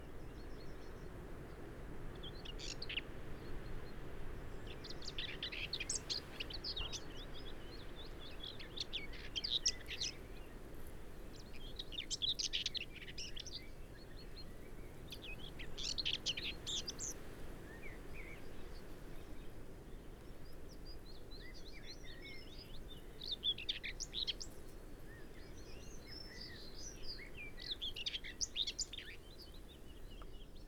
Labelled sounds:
Common Whitethroat (Curruca communis)
- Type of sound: song
- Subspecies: communis
- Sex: male
- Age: adult
- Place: Ryedale District (near Helperthorpe), North Yorkshire, England, United Kingdom
- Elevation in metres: 80
- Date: 2020-04-18 06:24
- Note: Whitethroat song ... dpa 4060s in parabolic to MixPre3 ... not filtered ... background noise